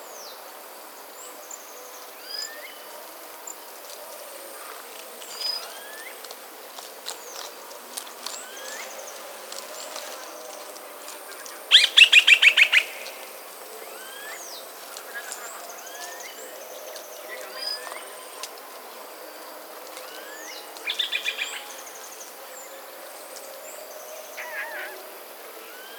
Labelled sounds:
Hispaniolan Woodpecker (Melanerpes striatus)
- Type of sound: call